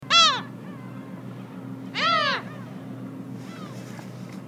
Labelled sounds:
Slaty-backed Gull (Larus schistisagus)
- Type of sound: call
- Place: Hanasaki Station (near Nemuro), Hokkaido Prefecture, Japan
- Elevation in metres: 0
- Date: 2013-06-23 12:00
- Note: Breeding around this harbour. Calls from perched bird